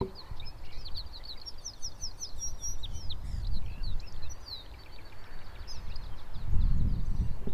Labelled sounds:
Atlantic Canary (Serinus canaria)
- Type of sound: song
- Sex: male
- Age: adult
- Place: Santo António, Portugal
- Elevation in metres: 20
- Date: 2023-03-31 19:45